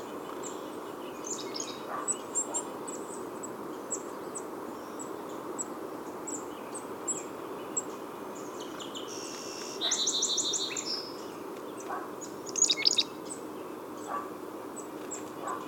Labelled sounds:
Black-capped Chickadee (Poecile atricapillus)
- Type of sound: call